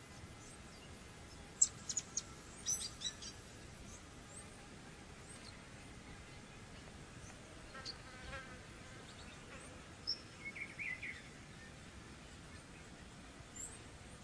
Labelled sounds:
White-crested Tyrannulet (Serpophaga subcristata)
- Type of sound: call, song
- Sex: female, male
- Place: La Majadita, Valle Fértil, San Juan, Argentina
- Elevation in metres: 1100
- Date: 1999-01-10 13:00
- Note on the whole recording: Songs and call of one flycatcher of unknown sex. Mixed woodland of tala and quebracho blanco. In background also Tufted tit-spinetail